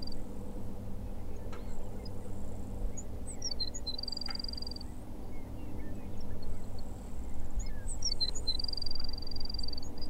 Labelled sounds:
Baird's Sparrow (Centronyx bairdii)
- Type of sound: song